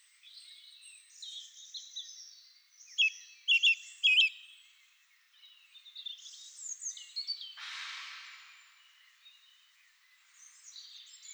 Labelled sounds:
Song Thrush (Turdus philomelos)
- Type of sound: dawn song